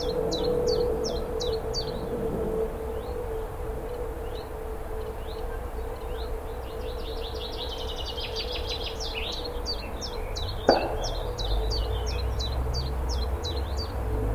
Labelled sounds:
Common Chiffchaff (Phylloscopus collybita)
- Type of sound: song